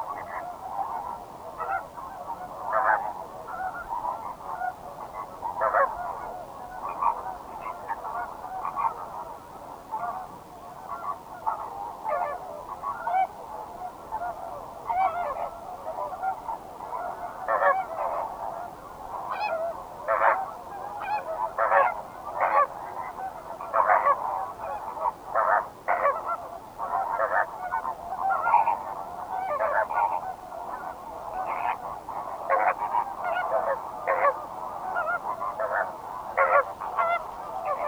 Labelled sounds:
Greater Flamingo (Phoenicopterus roseus)
- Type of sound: call